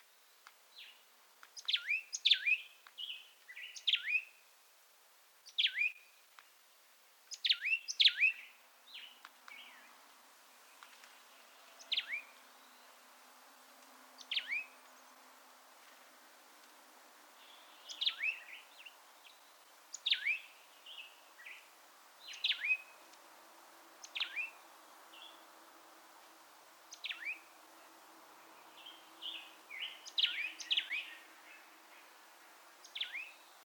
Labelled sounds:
Oak Titmouse (Baeolophus inornatus)
- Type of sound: call